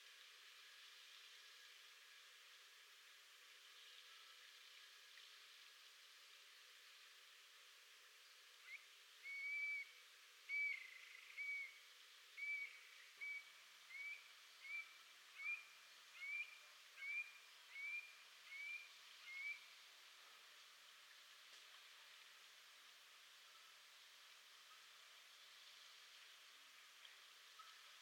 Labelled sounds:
Eurasian Stone-curlew (Burhinus oedicnemus)
- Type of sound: nocturnal flight call
- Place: Baix Camp (near Riudecols), Tarragona, Catalunya, Spain
- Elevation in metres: 320
- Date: 2020-03-28 00:00